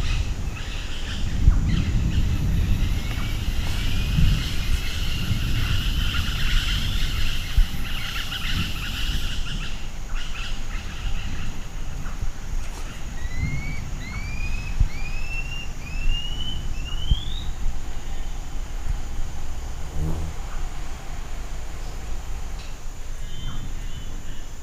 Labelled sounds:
Common Scale-backed Antbird (Willisornis poecilinotus)
- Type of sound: song